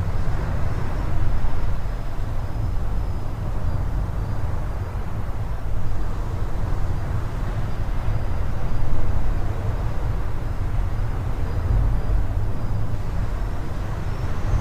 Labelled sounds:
White-rumped Swift (Apus caffer)